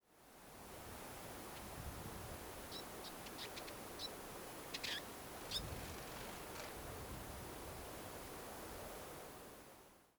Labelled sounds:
Eurasian Siskin (Spinus spinus)
- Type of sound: flight call
- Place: Schlappinerjoch, Gargellen, Bez. Bludenz, Vorarlberg, Austria
- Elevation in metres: 2200
- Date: 2021-10-25 08:55